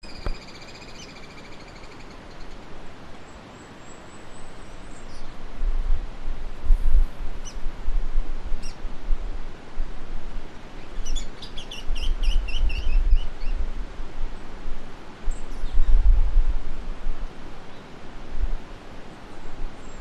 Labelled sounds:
Creamy-crested Spinetail (Cranioleuca albicapilla)
- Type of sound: call, song
- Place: Andamarca, Junin, Peru
- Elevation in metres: 2300
- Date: 2013-07-03 16:00